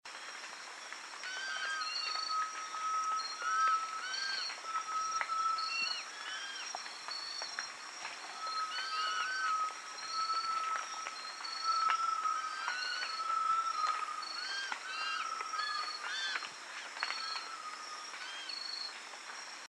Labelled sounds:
Great Tinamou (Tinamus major)
- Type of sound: song
- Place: Reserva Biológica do Jarú, Ji-Paraná, Rondônia, Brazil
- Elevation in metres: 250
- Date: 2006-09-11 5:21
- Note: DCB 547-9a